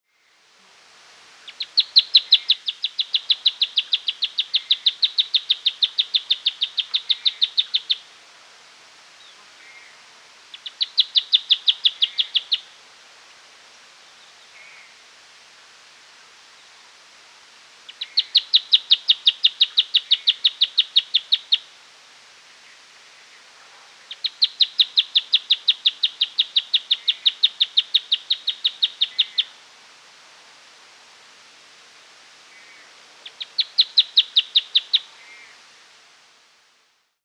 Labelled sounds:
Chaco Earthcreeper (Tarphonomus certhioides)
- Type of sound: song
- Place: Argentina Capilla del Monte, Cordoba, Argentina
- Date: 2004-11-30